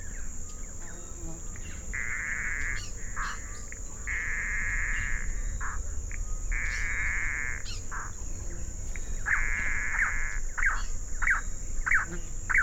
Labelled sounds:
Mato Grosso Antbird (Cercomacra melanaria)
- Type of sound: song